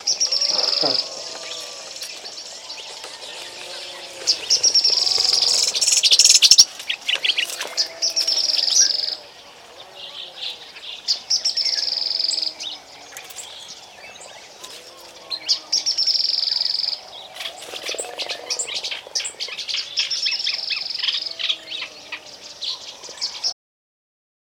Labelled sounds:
Namaqua Warbler (Phragmacia substriata)
- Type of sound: song
- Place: Emthanjeni Local Municipality, Bo-Karoo, Northern Cape, South Africa
- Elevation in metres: 1300
- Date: 2020-10-19 07:00
- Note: Lots of sheep calling in recording